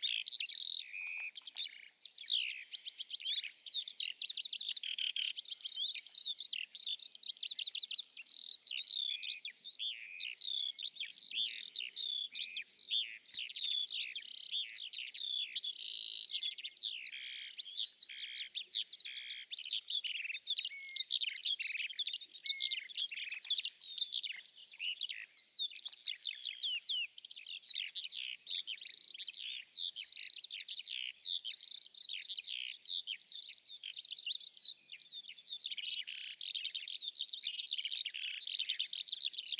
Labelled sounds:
Eurasian Skylark (Alauda arvensis)
- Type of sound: song